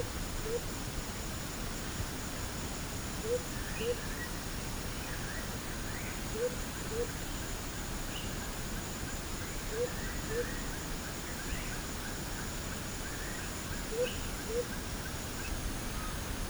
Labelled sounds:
Blue-capped Motmot (Momotus coeruliceps)
- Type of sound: song